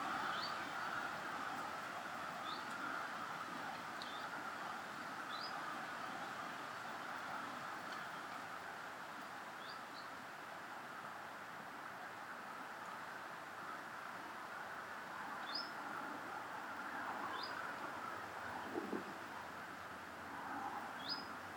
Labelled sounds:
Common Chiffchaff (Phylloscopus collybita)
- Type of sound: call
- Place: Bobingen / Schwettinger -in Bayern, Germany
- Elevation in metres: 516
- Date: 2019-09-30